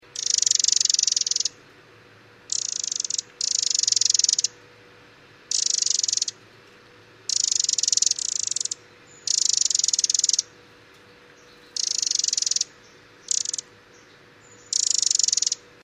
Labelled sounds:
Eurasian Wren (Troglodytes troglodytes)
- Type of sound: call
- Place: El Baix Llobregat (near Esparreguera), Barcelona, Catalunya, Spain
- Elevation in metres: 80
- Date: 2016-07-29 08:40